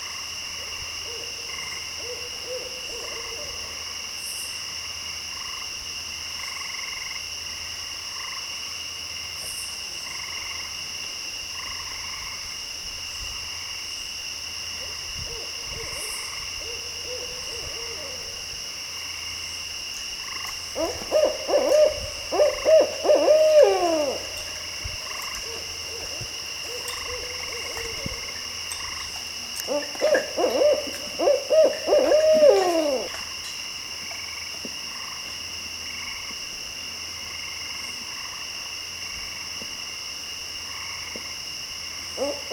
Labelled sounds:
Barred Owl (Strix varia)
- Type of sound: call